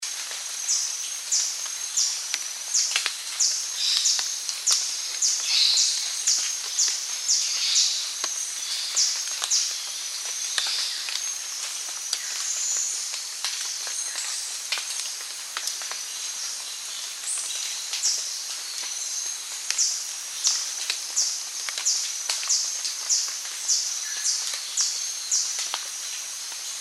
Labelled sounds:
Black-headed Tody-Flycatcher (Todirostrum nigriceps)
- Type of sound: song
- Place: Reserva Mangaloma, Pichincha, Ecuador
- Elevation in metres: 820
- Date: 2006-12-22 09:40